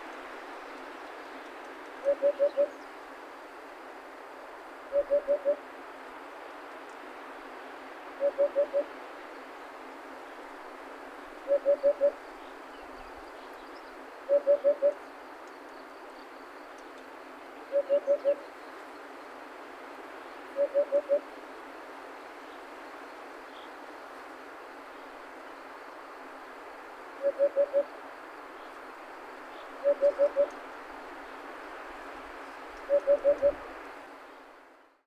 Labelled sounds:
Eurasian Hoopoe (Upupa epops)
- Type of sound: song